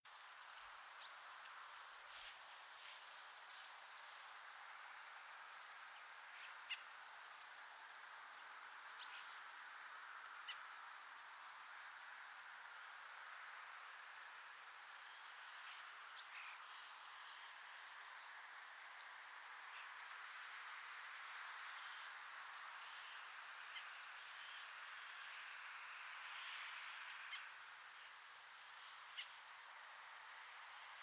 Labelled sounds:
Redwing (Turdus iliacus)
- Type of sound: call
- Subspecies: iliacus
- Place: Cornelly, Péron, Ain, France
- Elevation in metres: 500
- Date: 2014-11-02 08:00
- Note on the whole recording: Single bird, calling while feeding